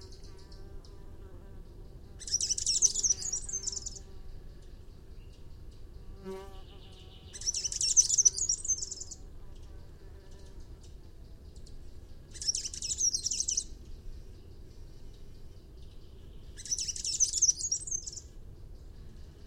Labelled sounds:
Cinnamon-bellied Flowerpiercer (Diglossa baritula)
- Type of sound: song